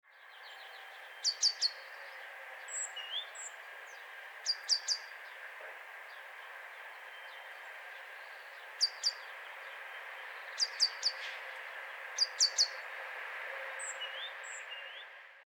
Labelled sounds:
Great Tit (Parus major)
- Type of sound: call
- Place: Mława (near Mlawa), Mława County, Masovian Voivodeship, Poland
- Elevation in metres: 140
- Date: 2016-03-03 12:00